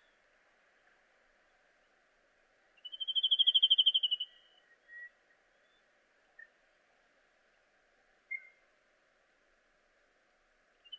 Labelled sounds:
White-browed Treecreeper (Climacteris affinis)
- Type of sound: song